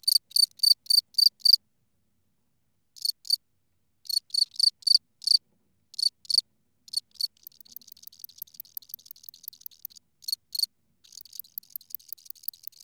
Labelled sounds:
Field Cricket (Gryllus campestris)
- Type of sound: courtship song